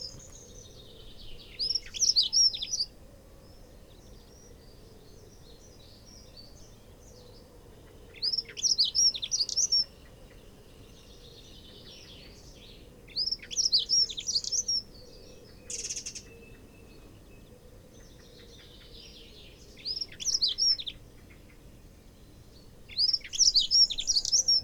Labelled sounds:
Dunnock (Prunella modularis)